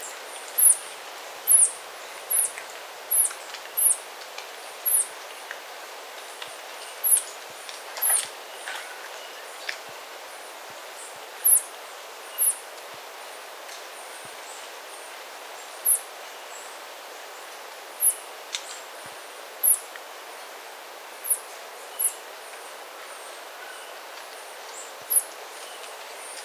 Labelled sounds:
Beryl-spangled Tanager (Tangara nigroviridis)
- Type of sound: call
- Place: Ibagué, Tolima, Colombia
- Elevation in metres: 2100
- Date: 2020-07-23 10:00
- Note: this might be the call of a begging juvenile, foraging with an adult ind